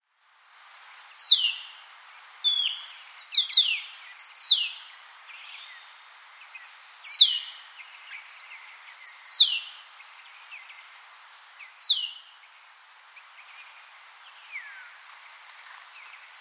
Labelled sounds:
Mountain Wagtail (Motacilla clara)
- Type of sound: song
- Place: Southwell district, upper Kariega River, Eastern Cape, South Africa
- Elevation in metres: 240
- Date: 2019-08-05 16:36
- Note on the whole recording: Calling from rocks in the middle of a quiet, forested stream